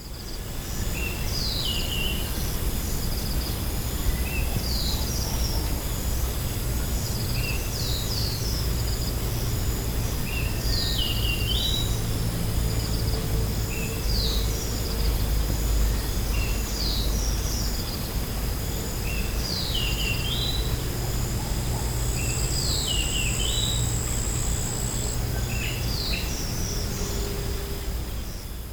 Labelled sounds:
Brown-backed Scrub Robin (Cercotrichas hartlaubi)
- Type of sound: song
- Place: Mabira Forest Reserve (The Rain Forest Lodge), Buikwe district, Uganda
- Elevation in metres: 1300
- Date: 2013-06-16 07:45
- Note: Singing from within sugar cane plantation at edge of forest. Not 100% certain about id; this sp. suggested by local guide Ibrahim which seems to correspond